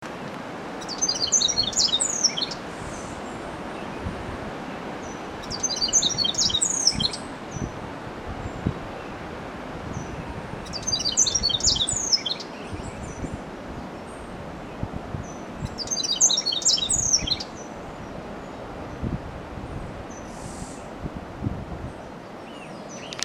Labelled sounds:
Rufous-browed Wren (Troglodytes rufociliatus)
- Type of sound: song
- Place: Montaña de Izopo, Francisco Morazán, Honduras
- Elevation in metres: 1600
- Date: 2017-04-14 07:30